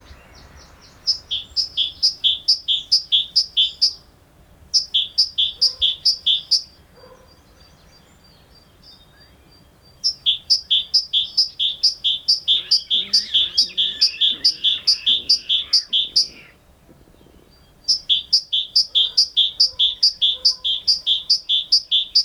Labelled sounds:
Great Tit (Parus major)
- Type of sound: song
- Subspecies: newtoni
- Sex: male
- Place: Higher Moors, St Mary's, Isles of Scilly, England, United Kingdom
- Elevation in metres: 10
- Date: 2013-02-15 13:06
- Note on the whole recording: Bird singing from top of small willow clump (Salix sp.)